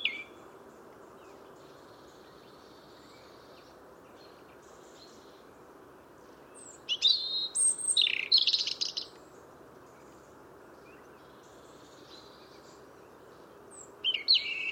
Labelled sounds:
European Robin (Erithacus rubecula)
- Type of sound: song